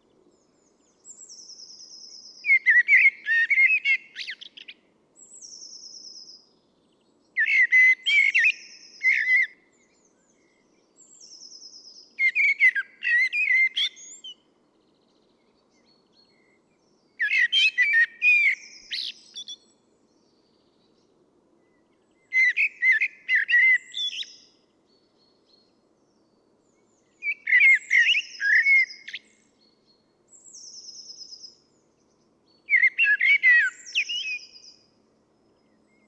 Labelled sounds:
Common Blackbird (Turdus merula)
- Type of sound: song